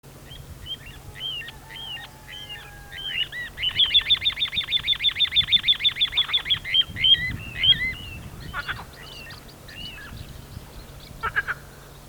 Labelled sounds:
Little Ringed Plover (Charadrius dubius)
- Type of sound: call, song
- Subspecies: curonicus
- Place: Kazaly District, Kyzylorda Province, Kazakhstan
- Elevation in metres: 90
- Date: 2014-05-16 04:30